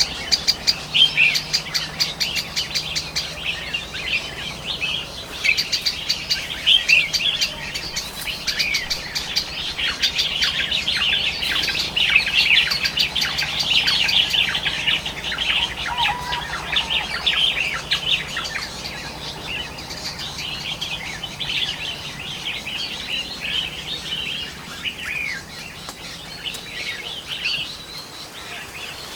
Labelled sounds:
Hill Prinia (Prinia superciliaris)
- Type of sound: alarm call